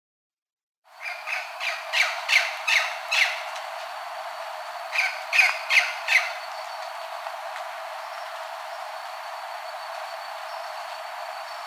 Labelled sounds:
Scaly-naped Amazon (Amazona mercenarius)
- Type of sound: call
- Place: Colombia